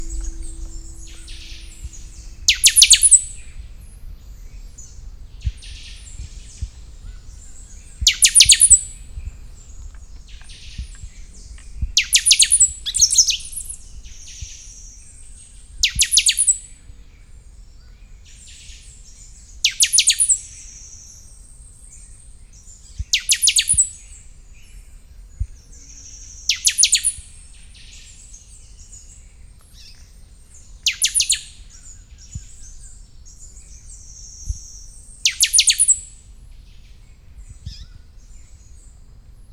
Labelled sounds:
Buffy-fronted Seedeater (Sporophila frontalis)
- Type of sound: song
- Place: Antônio Dias, Minas Gerais, Brazil
- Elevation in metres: 400
- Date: 2016-07-21 10:00